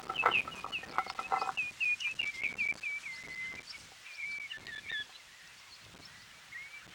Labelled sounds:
Common Greenshank (Tringa nebularia)
- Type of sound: call, flight call
- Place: Swale District (near Oare), Kent, England, United Kingdom
- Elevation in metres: 0
- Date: 2020-07-31 12:30
- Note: Slightly modified with High Pass Filter and amplification, due to strong wind. Recorded using Tascam DR-05x recorder and a Depusheng Shotgun Microphone from Oare Marshes NNR. Group of Greenshank were on saltmarsh at High Tide, and were spooked by a Buzzard. Flew past around 50 metres away